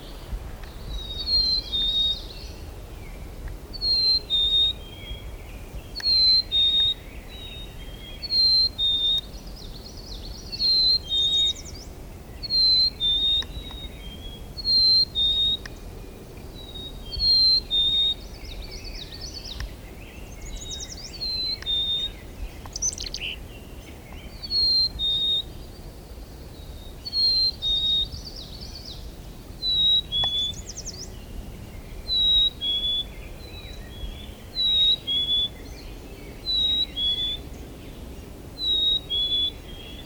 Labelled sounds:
Black-capped Chickadee (Poecile atricapillus)